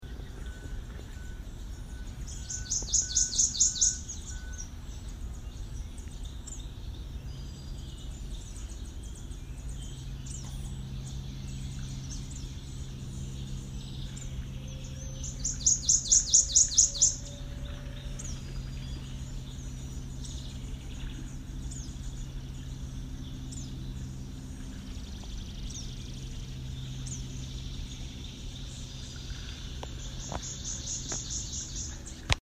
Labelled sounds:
Prothonotary Warbler (Protonotaria citrea)
- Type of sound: song
- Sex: male
- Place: John Heinz NWR, Philadelphia County, Pennsylvania, United States
- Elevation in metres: 10
- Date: 2017-07-03 11:00